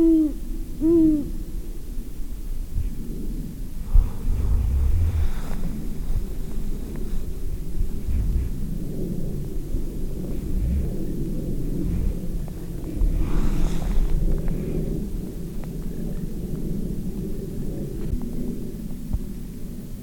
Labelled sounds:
Great Horned Owl (Bubo virginianus)
- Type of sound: song